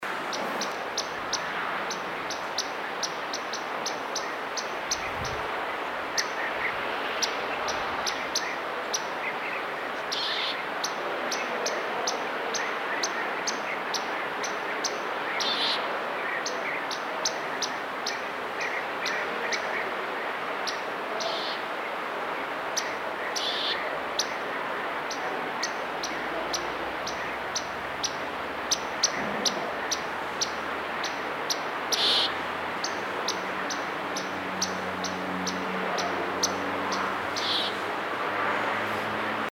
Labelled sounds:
Western Rock Nuthatch (Sitta neumayer)
- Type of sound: call, song
- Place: Vardzia, Samtskhe-Javakheti, Georgia
- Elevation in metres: 1300
- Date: 2014-09-28 09:30
- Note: Habitat: river valley in mountain area, bird calling from rocks